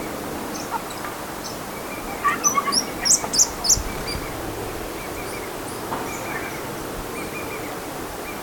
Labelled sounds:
Purple-backed Sunbeam (Aglaeactis aliciae)
- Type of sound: song
- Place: El Mollino, Peru
- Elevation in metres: 3400
- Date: 2016-10-23 14:30